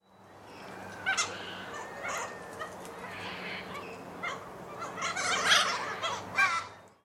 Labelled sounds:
Long-billed Corella (Cacatua tenuirostris)
- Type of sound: call
- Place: Centennial Park, New South Wales, Australia
- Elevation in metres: 40
- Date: 2013-07-04 13:15
- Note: Several birds, part of feral population in Centennial park. Recording modified: noise-removal, high-pass filtering. Sample rather short due to human background noise